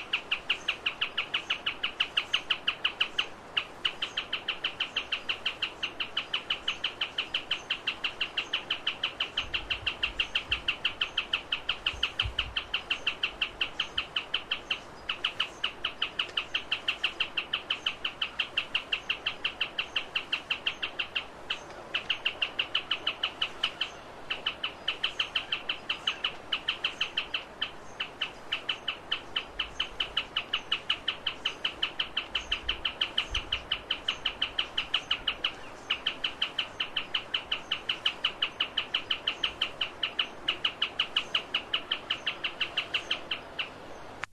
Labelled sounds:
White-crowned Tapaculo (Scytalopus atratus)
- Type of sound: song